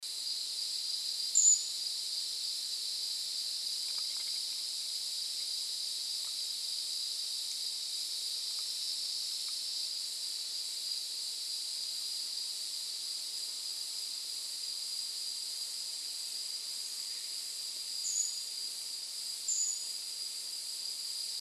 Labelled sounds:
Guadalcanal Dwarf Kingfisher (Ceyx nigromaxilla)
- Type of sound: call
- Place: Chupukama Ridge Guadalcanal 1320m, Solomon Islands
- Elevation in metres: 1300
- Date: 2015-09-17 11:46